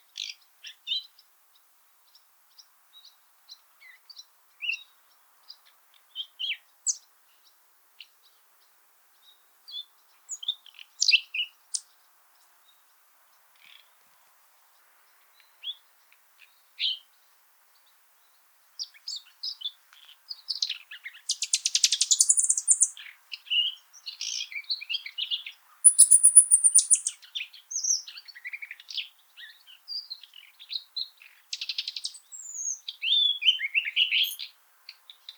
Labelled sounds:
Common Nightingale (Luscinia megarhynchos)
- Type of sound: song